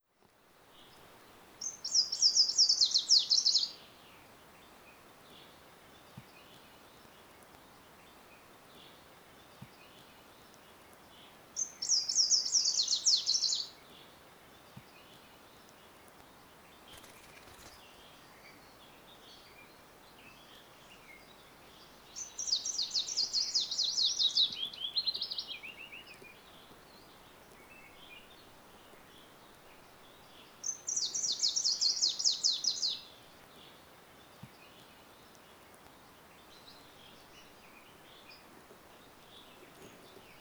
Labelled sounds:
Greenish Warbler (Phylloscopus trochiloides)
- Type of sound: song
- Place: Sarve, Hiiumaa vald, Hiiu maakond, Estonia
- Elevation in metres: 10
- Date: 2020-05-26 12:00